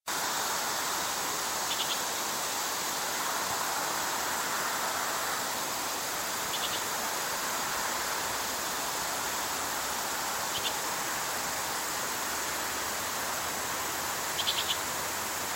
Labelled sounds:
Orchard Oriole (Icterus spurius)
- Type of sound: call
- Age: juvenile
- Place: Rockefeller State Park Preserve, Sleepy Hollow, New York, United States
- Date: 2013-07-31 12:30
- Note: Deleted and reuploaded to eliminate noise at end of original cut